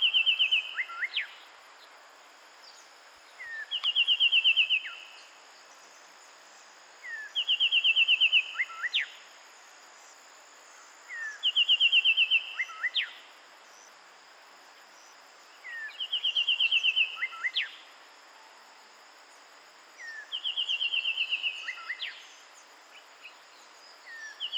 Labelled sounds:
Grey-capped Warbler (Eminia lepida)
- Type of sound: song